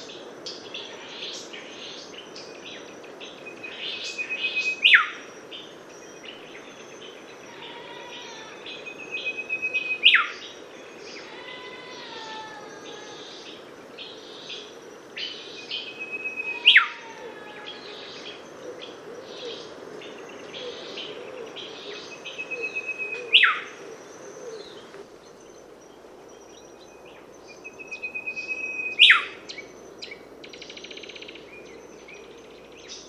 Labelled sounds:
Melanesian Whistler (Pachycephala chlorura)
- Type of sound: song